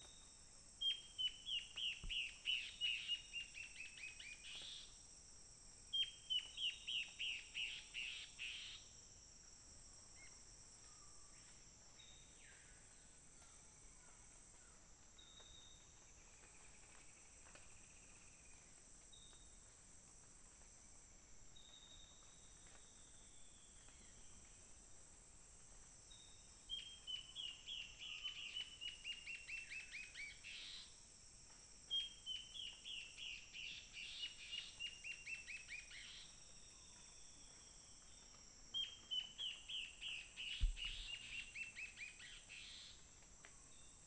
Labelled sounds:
Peruvian Warbling Antbird (Hypocnemis peruviana)
- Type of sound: song